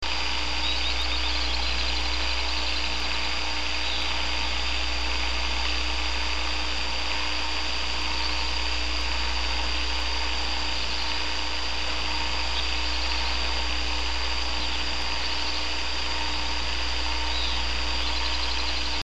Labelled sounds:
Southern Beardless Tyrannulet (Camptostoma obsoletum)
- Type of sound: call, song
- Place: Praia do Gamela, Sirinhaém, Pernambuco, Brazil
- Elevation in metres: 0
- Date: 2006-09-24 7:20